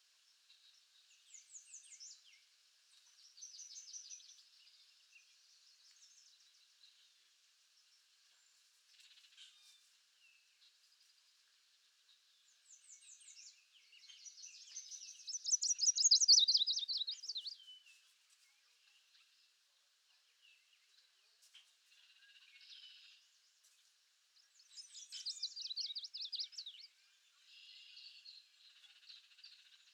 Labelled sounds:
Chestnut-sided Warbler (Setophaga pensylvanica)
- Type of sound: song